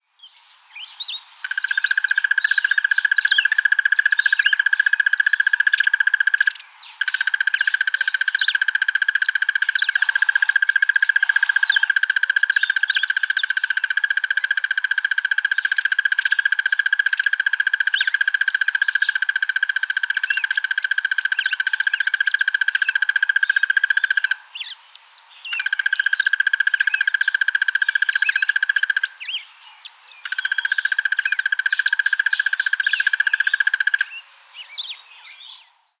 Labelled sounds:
Crested Barbet (Trachyphonus vaillantii)
- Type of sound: call
- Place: Bloemfontein, Free State, South Africa
- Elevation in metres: 1300
- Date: 2018-07-01 09:30
- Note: Bird calling in suburban garden. Amplification Peak -3.0dB